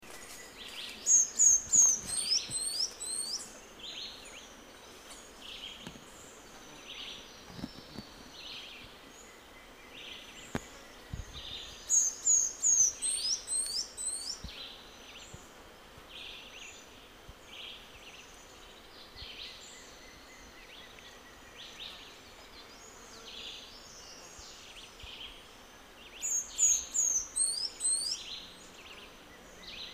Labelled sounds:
Chestnut-headed Tanager (Thlypopsis pyrrhocoma)
- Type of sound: song
- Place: Argentina Urugua-i NP, Argentina
- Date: 2009-10-11 10:30